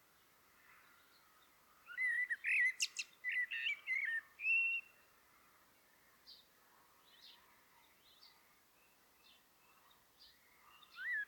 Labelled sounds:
Common Blackbird (Turdus merula)
- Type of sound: song